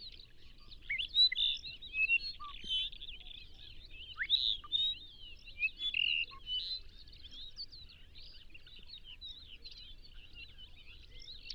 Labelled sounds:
Dupont's Lark (Chersophilus duponti)
- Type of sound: song